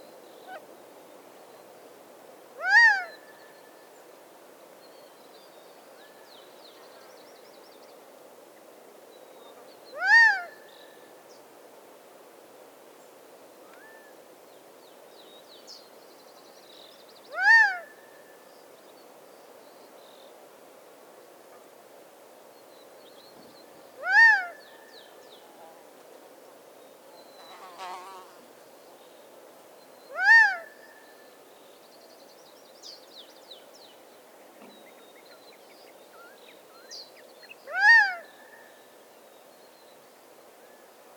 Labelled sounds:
Gambel's Quail (Callipepla gambelii)
- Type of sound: call